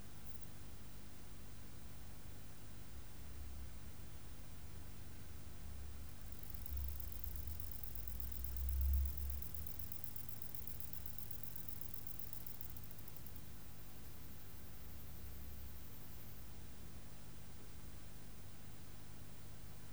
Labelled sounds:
Long-winged Conehead (Conocephalus fuscus)
- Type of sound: calling song
- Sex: male
- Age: adult
- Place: Kozani, suedl. Neapolis bei Siatista, Greece
- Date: 1981-09-15
- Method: studio recording
- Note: Filename: codi8108_125.wav; light: position-detection lamp; tape no.: R81-6; singt in 10*10*10cm Plastikkaefig